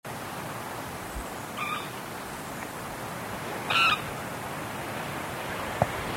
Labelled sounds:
Fuertes's Parrot (Hapalopsittaca fuertesi)
- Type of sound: flight call
- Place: RNA El Mirador, Génova, Quindío, Colombia
- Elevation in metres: 3200
- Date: 2007-05-25
- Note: flight calls near nest site